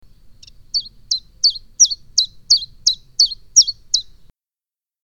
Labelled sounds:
Common Chiffchaff (Phylloscopus collybita)
- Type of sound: song
- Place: Azay-le-Ferron, Indre, Centre-Val de Loire, France
- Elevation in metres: 110
- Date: 2012-06-23 21:00